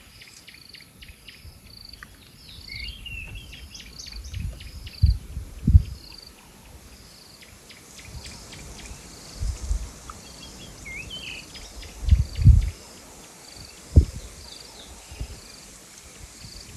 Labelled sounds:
Kurrichane Thrush (Turdus libonyana)
- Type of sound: song
- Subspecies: libonyana
- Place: Madibeng (near Klipvoor), Bojanala Platinum District Municipality, North West, South Africa
- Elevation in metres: 950
- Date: 2024-01-18 10:05